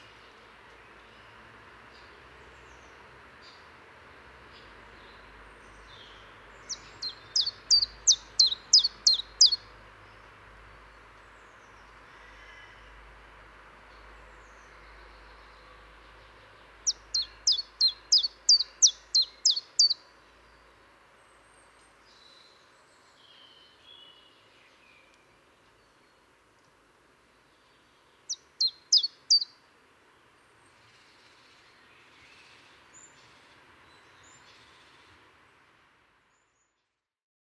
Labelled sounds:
Common Chiffchaff (Phylloscopus collybita)
- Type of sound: song